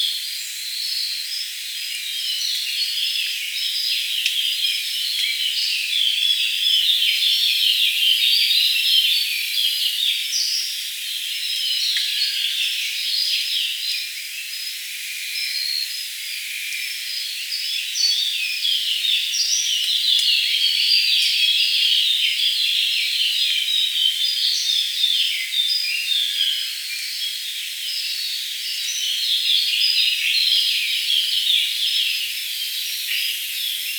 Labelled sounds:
Pemba Sunbird (Cinnyris pembae)
- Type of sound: song